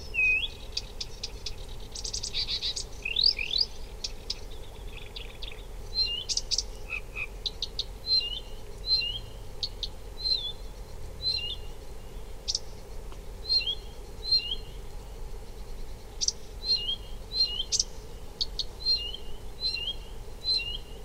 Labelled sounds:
Blyth's Reed Warbler (Acrocephalus dumetorum)